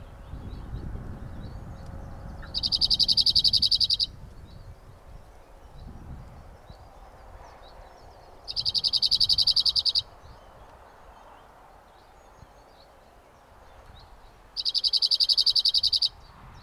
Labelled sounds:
Cirl Bunting (Emberiza cirlus)
- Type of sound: song